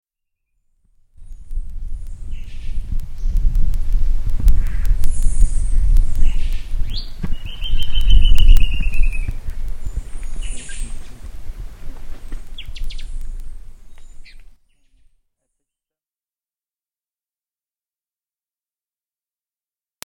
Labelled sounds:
Rufous-backed Antvireo (Dysithamnus xanthopterus)
- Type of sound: song
- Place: Parque Estadual Itaberaba - Guarulhos, SP, Brazil
- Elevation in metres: 1050
- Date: 2010-01-25 09:20